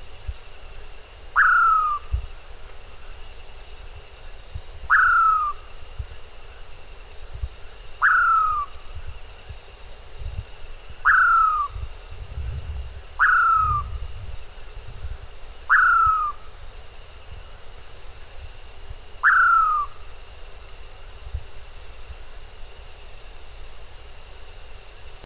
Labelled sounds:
Ocellated Poorwill (Nyctiphrynus ocellatus)
- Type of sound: song